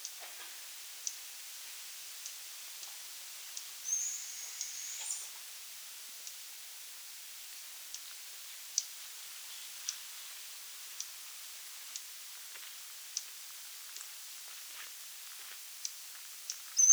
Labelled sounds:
Northern Hawk-Owl (Surnia ulula)